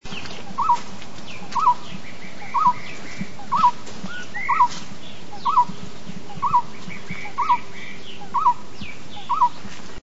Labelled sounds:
Golden-throated Barbet (Psilopogon franklinii)
- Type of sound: song
- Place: Doi Ang Khang, Thailand